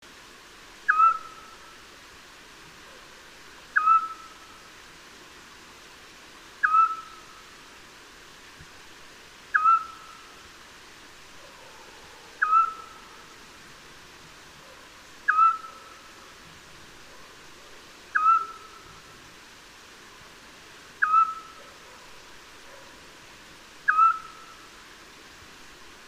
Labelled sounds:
Eurasian Scops Owl (Otus scops)
- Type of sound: song
- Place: Sardinia, Italy
- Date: 2007-04-06